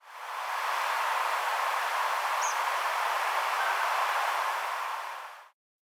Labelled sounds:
Tree Pipit (Anthus trivialis)
- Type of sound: nocturnal flight call
- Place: Stockholm, Stockholm Municipality, Stockholms län, Sweden
- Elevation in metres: 40
- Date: 2020-05-18 03:30